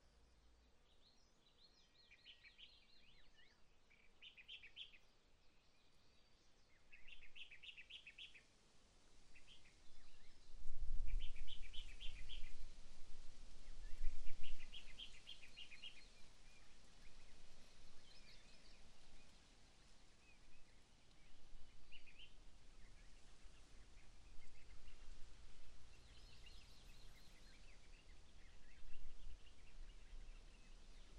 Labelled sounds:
Collared Finchbill (Spizixos semitorques)
- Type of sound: song